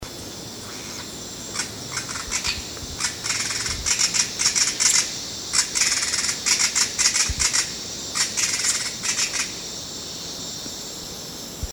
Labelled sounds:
Band-backed Wren (Campylorhynchus zonatus)
- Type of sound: call
- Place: Esmeraldas: Cerro Mutile, San Mateo 260 m, Ecuador
- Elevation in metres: 260
- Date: 2019-04-13 13:03